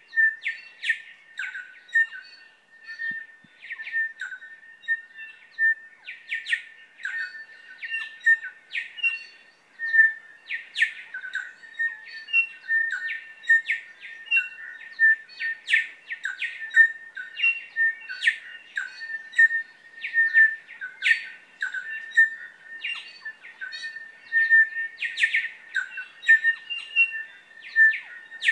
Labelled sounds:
New Zealand Bellbird (Anthornis melanura)
- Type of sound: song